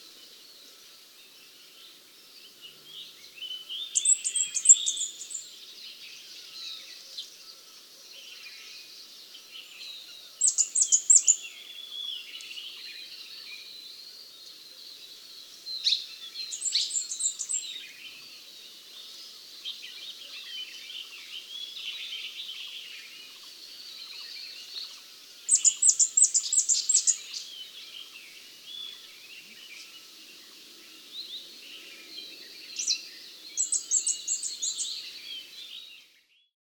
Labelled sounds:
Fire-breasted Flowerpecker (Dicaeum ignipectus)
- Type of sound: song